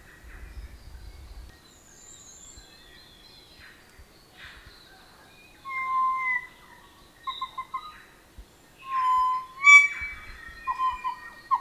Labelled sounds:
North Island Kokako (Callaeas wilsoni)